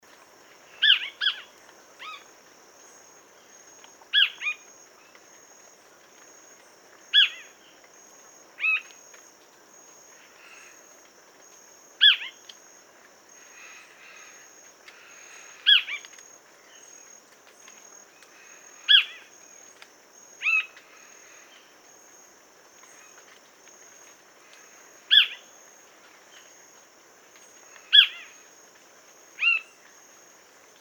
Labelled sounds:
Plain-crowned Spinetail (Synallaxis gujanensis)
- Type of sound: song
- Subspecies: gujanensis
- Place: Cristalino Jungle Lodge, MT, Brazil
- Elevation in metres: 250
- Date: 2003-12-02 9:24
- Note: Secondary growth at edge of open area